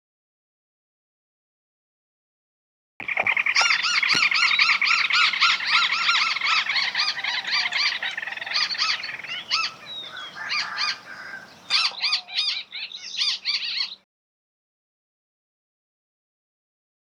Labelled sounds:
White-browed Crake (Poliolimnas cinereus)
- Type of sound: alarm call, call
- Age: adult
- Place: Tambon Lam Pho, Amphoe Bang Bua Thong, Chang Wat Nonthaburi, Thailand
- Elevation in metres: 0
- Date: 2021-01-20 10:00